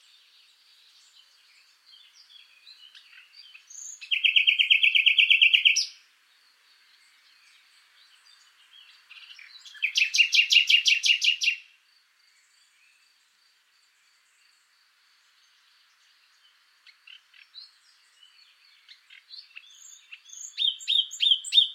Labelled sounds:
Common Nightingale (Luscinia megarhynchos)
- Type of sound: song